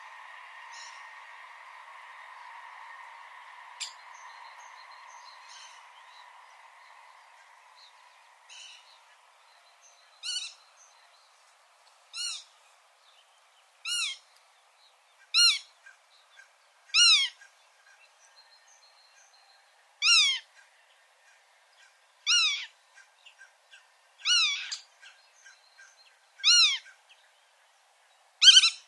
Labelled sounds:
Black-tailed Godwit (Limosa limosa)